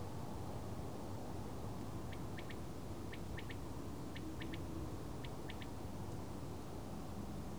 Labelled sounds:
Common Quail (Coturnix coturnix)
- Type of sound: song
- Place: Arrondissement de la Rochelle (near Saint-Xandre), Charente-Maritime, Nouvelle-Aquitaine, France
- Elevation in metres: 20
- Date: 2023-08-08 05:47